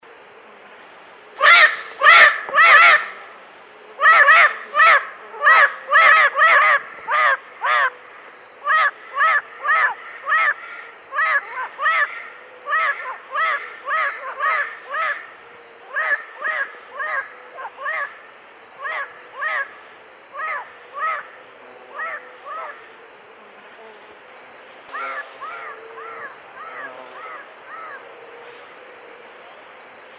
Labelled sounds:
Festive Amazon (Amazona festiva)
- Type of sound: flight call
- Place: Igarapé do Franquinho, Ilha do Bailique, Arquipélago do Bailique, Macapá, Amapá, Brazil
- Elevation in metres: 10
- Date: 1996-11-16 7:40
- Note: not yet submitted, DCB 123-15